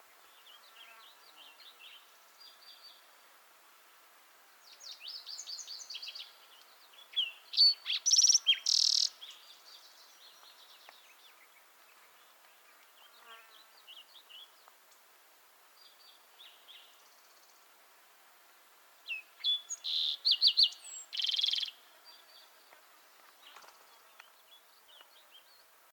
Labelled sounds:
Green-tailed Towhee (Pipilo chlorurus)
- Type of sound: song